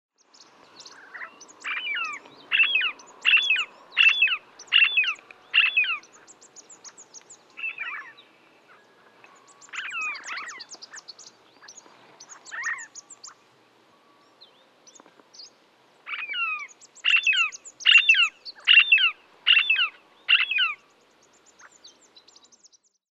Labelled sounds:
Snow Partridge (Lerwa lerwa)
- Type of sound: call
- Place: Sela pass area, Arrunachal Pradesh, India
- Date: 2018-04-04 09:00